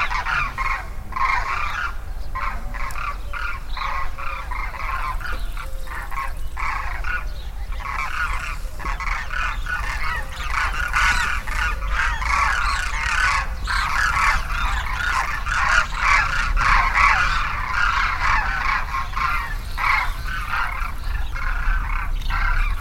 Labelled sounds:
Demoiselle Crane (Grus virgo)
- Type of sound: flight call